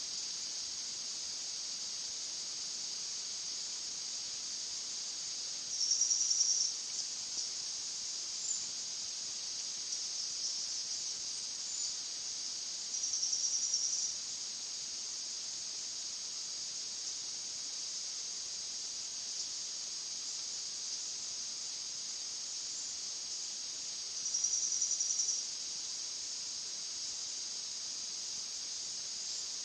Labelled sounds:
Temminck's Seedeater (Sporophila falcirostris)
- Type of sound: song